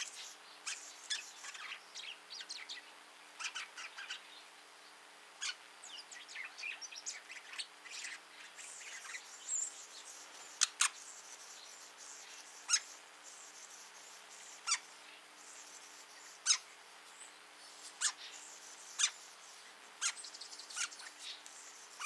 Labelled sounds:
Canyon Towhee (Melozone fusca)